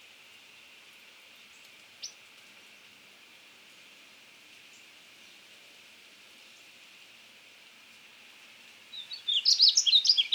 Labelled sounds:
Painted Bunting (Passerina ciris)